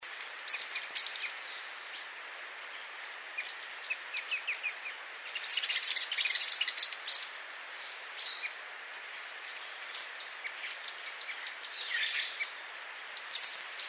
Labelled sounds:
Sao Paulo Tyrannulet (Phylloscartes paulista)
- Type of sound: call, song
- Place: 6km north of Perequê, RJ, Brazil
- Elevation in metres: 20
- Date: 2006-06-27 12:00
- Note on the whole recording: Call & song from two birds moving with large mixed species flock